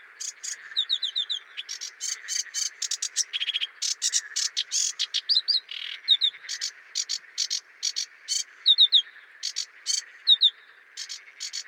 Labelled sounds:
Sedge Warbler (Acrocephalus schoenobaenus)
- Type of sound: song